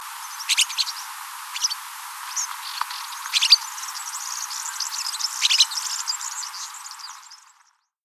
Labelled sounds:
European Serin (Serinus serinus)
- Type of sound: call, song
- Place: Cala Boquer, Pollença, Illes Balears, Illes Balears, Spain
- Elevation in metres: 60
- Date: 2017-03-07 17:30